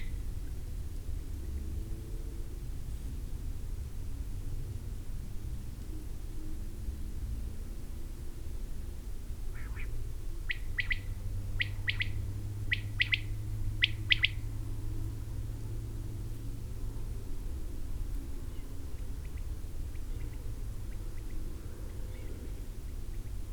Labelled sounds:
Common Quail (Coturnix coturnix)
- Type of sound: song